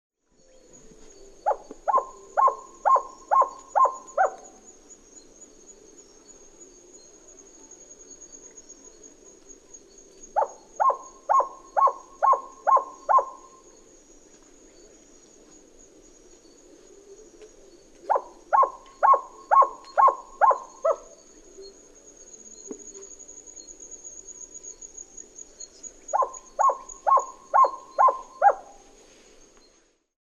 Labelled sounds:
Torotoroka Scops Owl (Otus madagascariensis)
- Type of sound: song
- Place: Ifaty spiny forest, Toliara, Madagascar
- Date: 2012-10-16 18:30